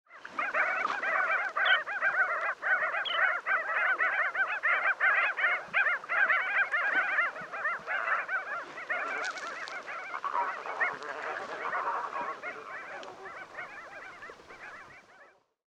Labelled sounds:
White-backed Stilt (Himantopus melanurus)
- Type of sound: call
- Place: Laguna Pozuelos, Jujuy, Argentina
- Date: 2013-10-18 13:00